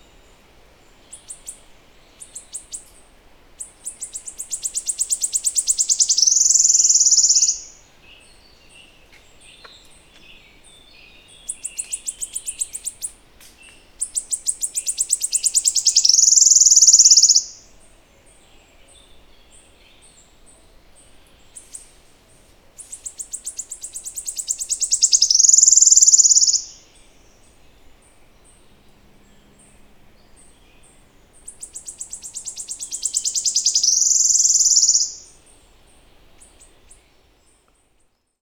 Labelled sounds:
Wood Warbler (Phylloscopus sibilatrix)
- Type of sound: song